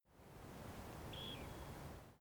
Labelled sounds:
Dunlin (Calidris alpina)
- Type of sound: flight call
- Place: Gmina Rydzyna (near Dąbcze), leszczyński, Wielkopolskie, Poland
- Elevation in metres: 90
- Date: 2020-08-23 19:45